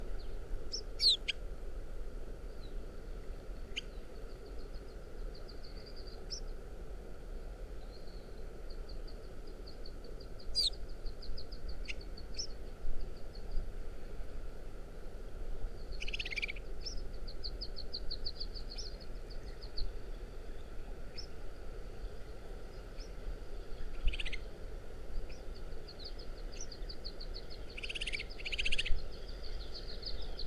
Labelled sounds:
White-winged Snowfinch (Montifringilla nivalis)
- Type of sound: alarm call, begging call, call
- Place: Valloire, Savoie, Auvergne-Rhône-Alpes, France
- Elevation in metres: 2500
- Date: 2019-07-12 13:30